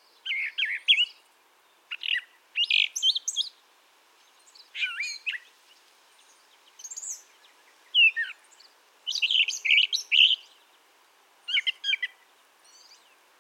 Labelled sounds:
Brown Thrasher (Toxostoma rufum)
- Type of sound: song